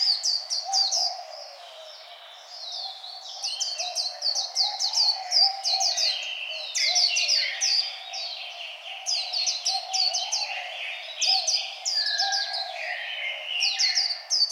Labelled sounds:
Swinhoe's White-eye (Zosterops simplex)
- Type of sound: dawn song